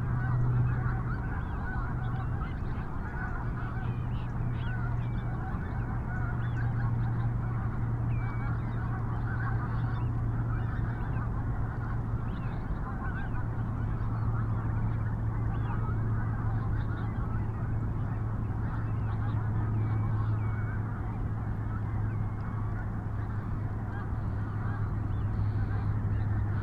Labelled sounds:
Pink-footed Goose (Anser brachyrhynchus)